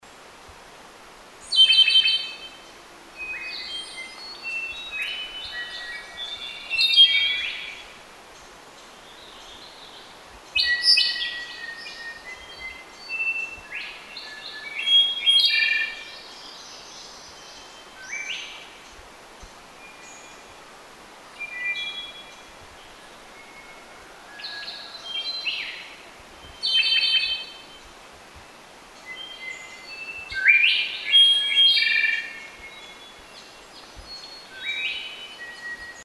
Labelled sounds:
Slate-colored Solitaire (Myadestes unicolor)
- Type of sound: song
- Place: Distrito Central, Departamento de Francisco Morazán, Honduras
- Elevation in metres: 1900
- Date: 2020-03-15 08:30